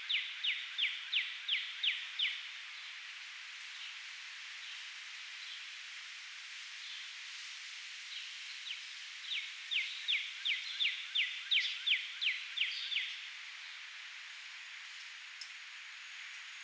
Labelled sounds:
Northern Cardinal (Cardinalis cardinalis)